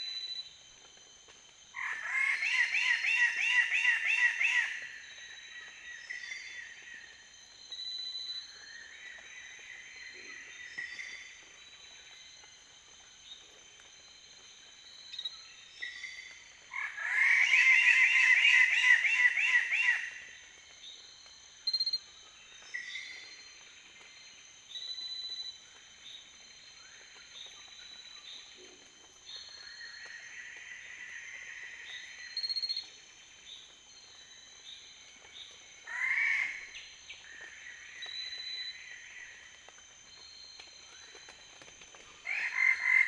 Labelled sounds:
Standardwing (Semioptera wallacii)
- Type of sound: song